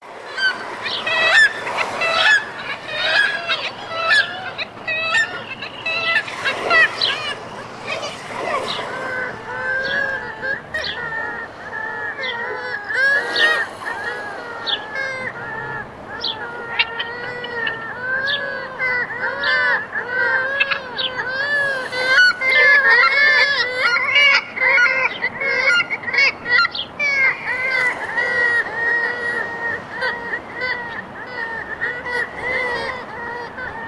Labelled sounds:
Black-legged Kittiwake (Rissa tridactyla)
- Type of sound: song
- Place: Vardø, Finnmark, Norway
- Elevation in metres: 0
- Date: 2012-06-05 07:00